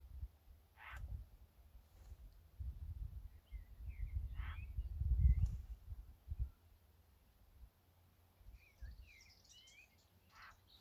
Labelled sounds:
Eurasian Hoopoe (Upupa epops)
- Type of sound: alarm call
- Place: San Giovanni in Fiore, Provincia di Cosenza, Calabria, Italy
- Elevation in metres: 950
- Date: 2021-03-31 16:00